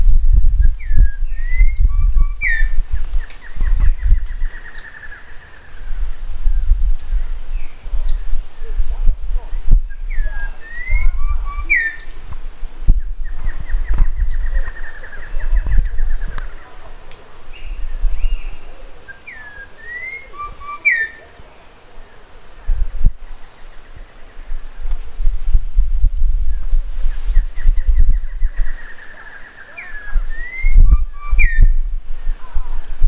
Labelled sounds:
Antioquia Wren (Thryophilus sernai)
- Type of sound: song
- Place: Concordia, Antioquia, Colombia
- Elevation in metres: 550
- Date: 2019-12-30 12:00